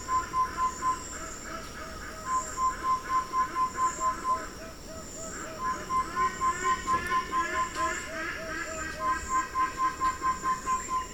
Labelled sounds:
White-spotted Flufftail (Sarothrura pulchra)